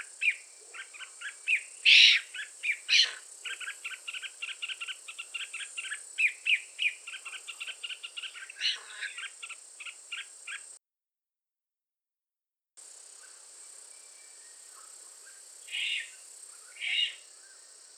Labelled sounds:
Brown Fish Owl (Ketupa zeylonensis)
- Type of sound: Distraction display / agitation calls